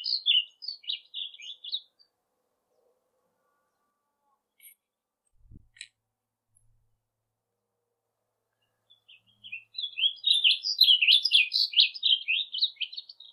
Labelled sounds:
Blue Grosbeak (Passerina caerulea)
- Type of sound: song